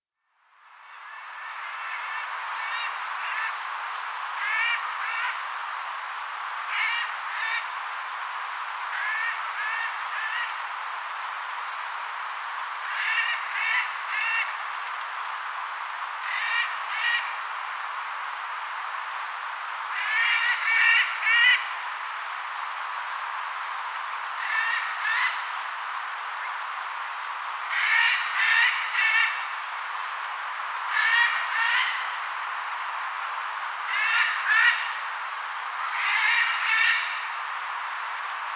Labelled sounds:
Military Macaw (Ara militaris)